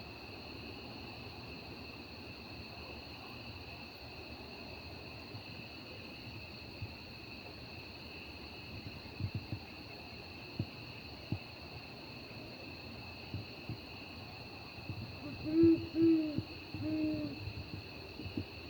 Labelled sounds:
Great Horned Owl (Bubo virginianus)
- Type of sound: song